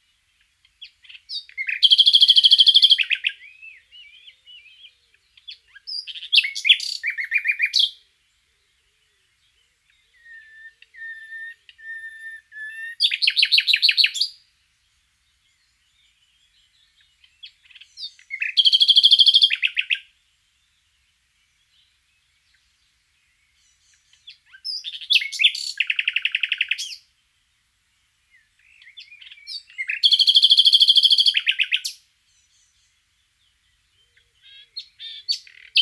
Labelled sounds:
Common Nightingale (Luscinia megarhynchos)
- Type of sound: song